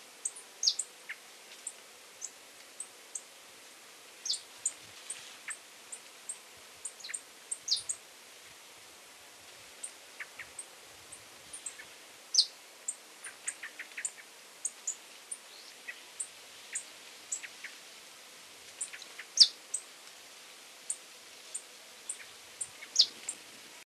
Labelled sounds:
Rufous-collared Sparrow (Zonotrichia capensis)
- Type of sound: call